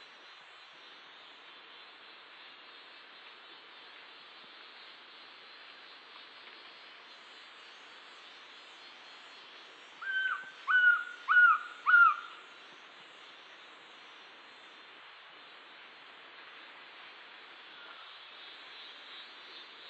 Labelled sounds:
Black-throated Trogon (Trogon rufus)
- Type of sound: song